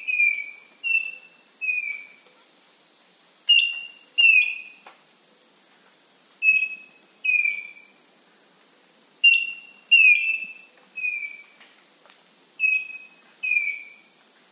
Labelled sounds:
Chestnut-backed Antbird (Poliocrania exsul)
- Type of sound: song